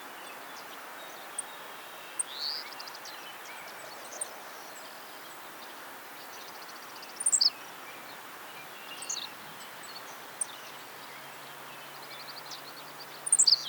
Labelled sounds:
Henslow's Sparrow (Centronyx henslowii)